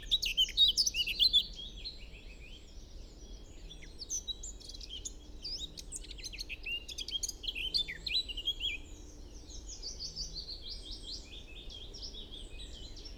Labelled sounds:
Eurasian Blackcap (Sylvia atricapilla)
- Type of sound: song